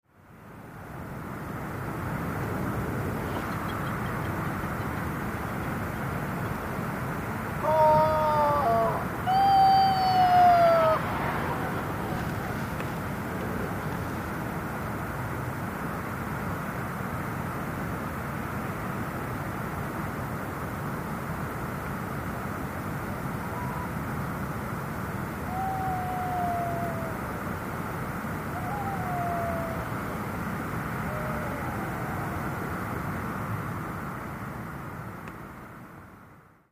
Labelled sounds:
Zino's Petrel (Pterodroma madeira)
- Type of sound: call
- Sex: female, male
- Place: Pico do Arieiro, Madeira, Portugal
- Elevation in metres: 1600
- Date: 2011-09-01 22:40
- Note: Calls of birds flying over colony. Direct after the call note the sound of the birds wings slashing the air , nicely illustrating the tremendous speed with which the birds are hurtling over their breeding grounds. Recording equipment: 2x Sennheiser MKH 20 in Crown SASS housing, Sound devices 702